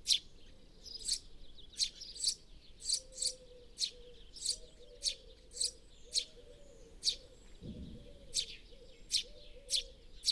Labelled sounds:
Eurasian Tree Sparrow (Passer montanus)
- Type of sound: call